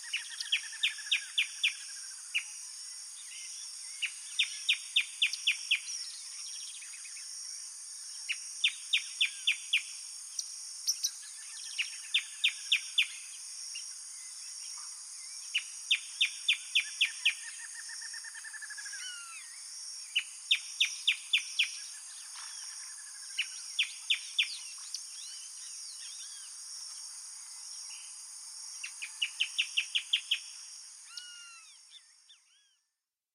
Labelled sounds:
Band-tailed Hornero (Furnarius figulus)
- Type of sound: call